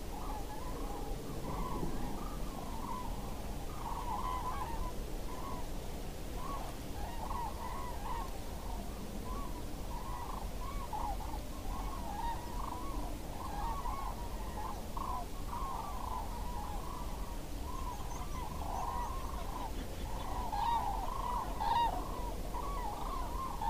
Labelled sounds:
Common Crane (Grus grus)
- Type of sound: flight call